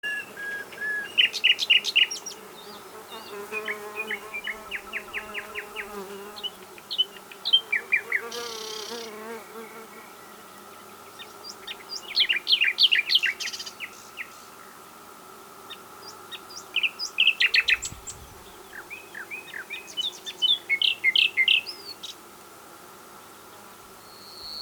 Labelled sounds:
Common Nightingale (Luscinia megarhynchos)
- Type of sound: song
- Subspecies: golzii
- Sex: male
- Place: Jizzakh District, Jizzakh Province, Uzbekistan
- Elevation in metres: 300
- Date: 2014-05-07 08:00